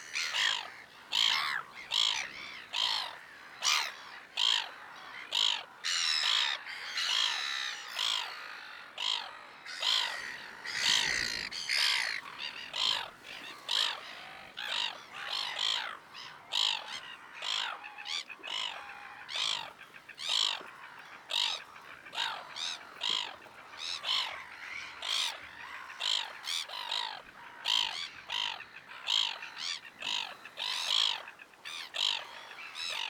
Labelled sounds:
Silver Gull (Chroicocephalus novaehollandiae)
- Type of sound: call